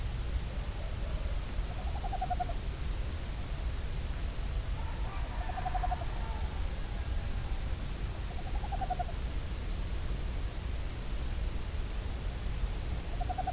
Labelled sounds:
Tropical Screech Owl (Megascops choliba)
- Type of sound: song
- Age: adult
- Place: Sede campestre da ADUFG, Hidrolândia, Goiás, Brazil
- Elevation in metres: 750
- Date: 2023-06-30 5:04
- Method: in the hand